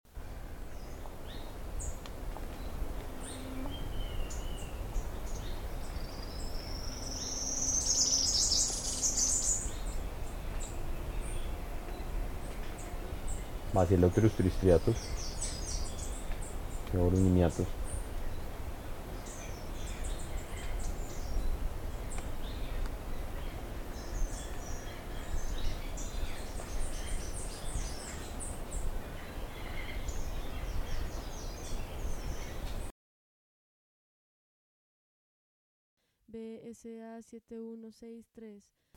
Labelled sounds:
Three-striped Warbler (Basileuterus tristriatus)
- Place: PNN Cueva de los Guácharos, Colombia
- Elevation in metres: 1810
- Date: 2001-01-11